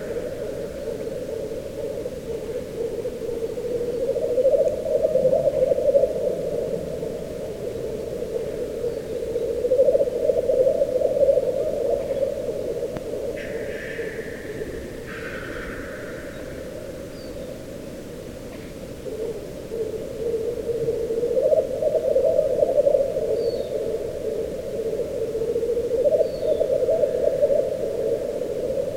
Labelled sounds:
Black Grouse (Lyrurus tetrix)
- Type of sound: song